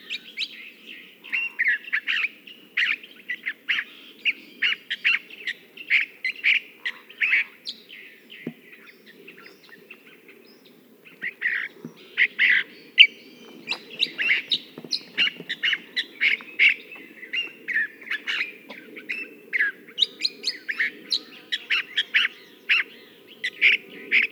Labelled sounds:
California Thrasher (Toxostoma redivivum)
- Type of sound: song